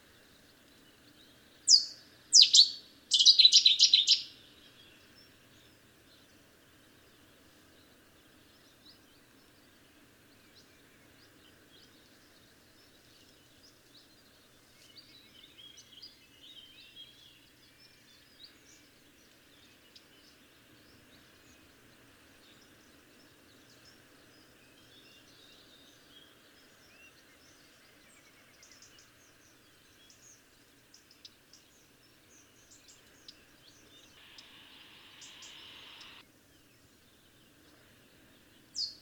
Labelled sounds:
Cetti's Warbler (Cettia cetti)
- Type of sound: song
- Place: Parc ecologique Izadia (near Anglet), Pyrénées-Atlantiques, Nouvelle-Aquitaine, France
- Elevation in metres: 0
- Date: 2019-04-13 07:30